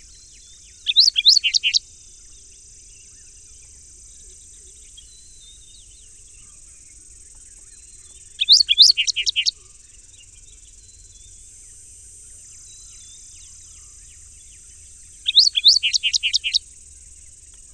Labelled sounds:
White-browed Wagtail (Motacilla maderaspatensis)
- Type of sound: call